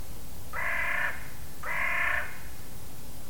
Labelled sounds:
Carrion Crow (Corvus corone)
- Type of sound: flight call
- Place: Amersfoort, Graaf Janlaan, Utrecht, Netherlands
- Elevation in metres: 10
- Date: 2019-03-22 06:53